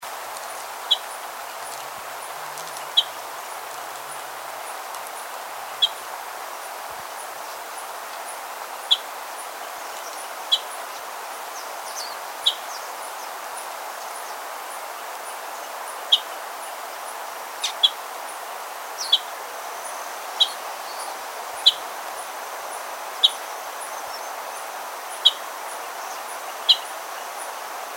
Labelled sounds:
White-lined Tanager (Tachyphonus rufus)
- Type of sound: call
- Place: Tandayapa Valley, Pichincha, Ecuador
- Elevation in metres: 2000
- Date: 2001-12-16 12:00
- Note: Probably a wandering bird as it was out of elevational range